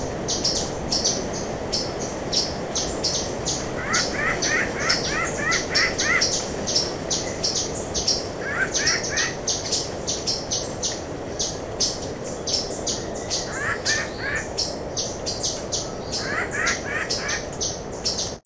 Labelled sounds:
Yellow-billed Cacique (Amblycercus holosericeus)
- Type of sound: call